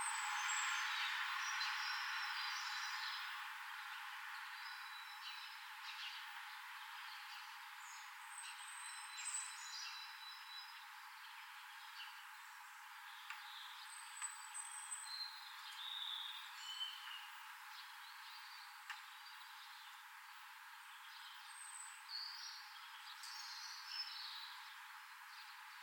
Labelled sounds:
Great Tit (Parus major)
- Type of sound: call